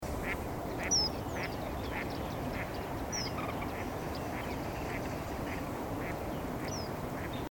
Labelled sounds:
Common Kingfisher (Alcedo atthis)
- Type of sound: call
- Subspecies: bengalensis
- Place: Shahe Reservoir, Beijing, China
- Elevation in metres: 40
- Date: 2022-03-13 07:30